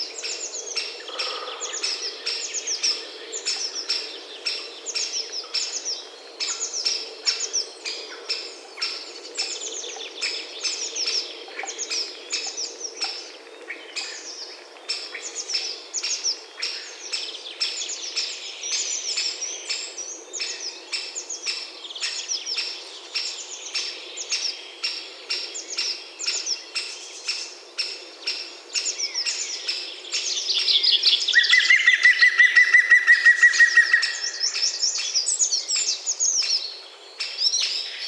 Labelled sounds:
European Green Woodpecker (Picus viridis)
- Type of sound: song